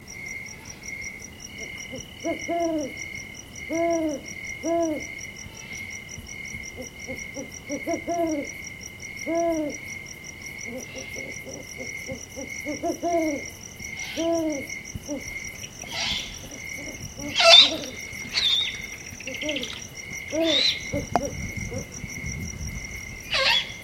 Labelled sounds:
Great Horned Owl (Bubo virginianus)
- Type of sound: call
- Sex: female, male
- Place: East Loma Alta Drive, Altadena, Los Angeles County, California, United States
- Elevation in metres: 460
- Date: 2016-07-15 01:33
- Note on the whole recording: Recorded in a suburban neighborhood. Initially one bird was perched on a utility pole hooting, but then a female called nearby, flew in, interacted with the first bird, which then hooted more as it flew about 50 meters to the east. The birds were at the top of the pole at a distance of about 8 meters. Equipment: Sony PCM-M10 recorder and a Sennheiser MKE-400 microphone. Modifications to the file: cropped at the beginning and end